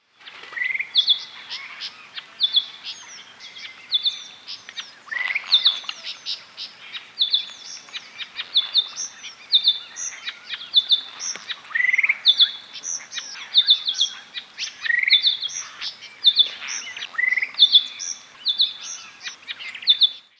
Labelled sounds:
Inland Thornbill (Acanthiza apicalis)
- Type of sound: song
- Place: Bowra Station, near Cunnamulla, Queensland, Australia
- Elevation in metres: 200
- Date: 2015-10-15 09:30
- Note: Not seen but 95% sure of ID